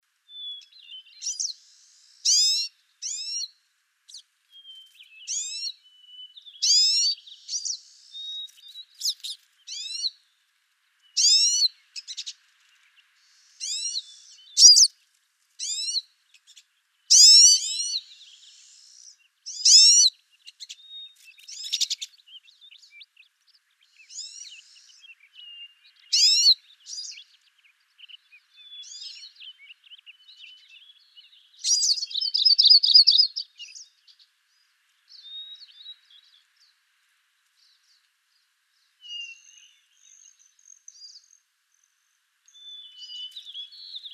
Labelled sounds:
Pine Siskin (Spinus pinus)
- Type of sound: call, flight call
- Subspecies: pinus
- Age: adult
- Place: Cedar Breaks N.M., Utah, United States
- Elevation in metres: 3100
- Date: 2018-06-18 07:21
- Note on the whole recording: two birds perched; calls in flight after the interval was shortened at 1:21; interval shortened again at 1:59, not necessarily the same birds, for two calls in flight, then a buzz perched